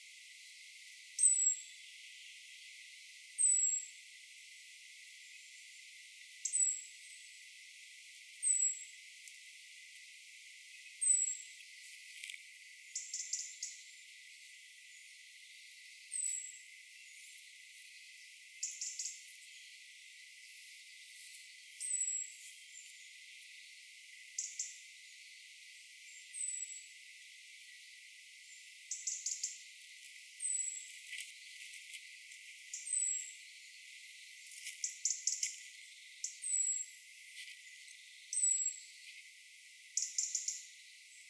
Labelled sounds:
European Robin (Erithacus rubecula)
- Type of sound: alarm call